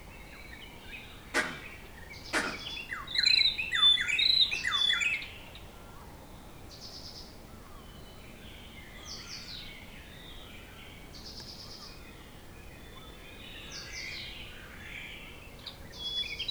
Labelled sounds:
White-browed Robin-Chat (Cossypha heuglini)